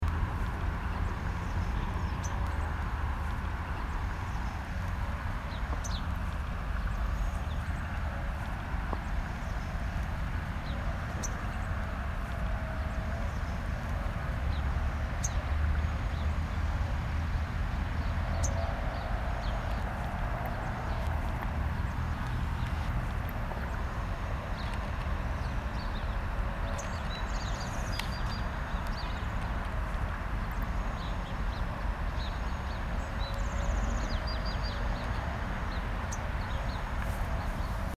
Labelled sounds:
Lucy's Warbler (Leiothlypis luciae)
- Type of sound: call
- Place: Los Angeles, Los Angeles County, California, United States
- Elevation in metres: 140
- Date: 2021-09-03 08:30